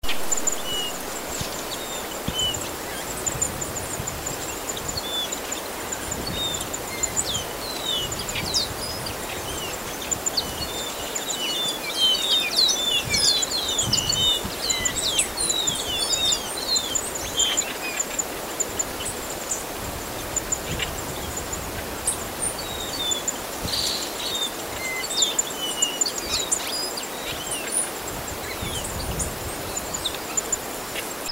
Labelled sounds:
Greyish Baywing (Agelaioides badius)
- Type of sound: song
- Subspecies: badius
- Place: Argentina Volcan, Jujuy, Argentina
- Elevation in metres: 2500
- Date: 2009-03-12